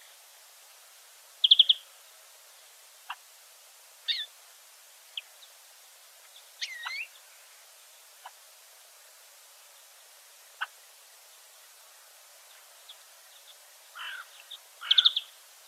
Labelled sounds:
European Greenfinch (Chloris chloris)
- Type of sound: call